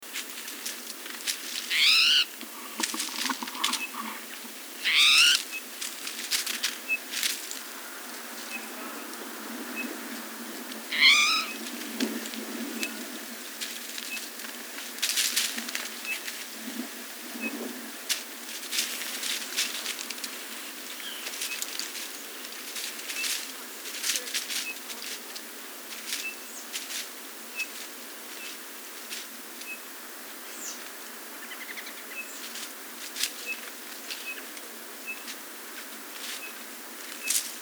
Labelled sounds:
Spotted Towhee (Pipilo maculatus)
- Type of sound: call
- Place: Garden of the Gods, Colorado Springs, El Paso County, Colorado, United States
- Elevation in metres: 1900
- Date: 2017-01-01 08:59